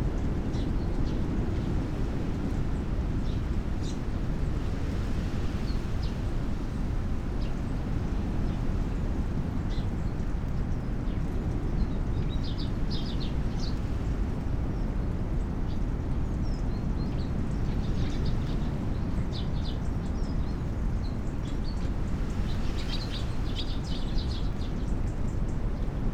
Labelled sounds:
Eurasian Tree Sparrow (Passer montanus)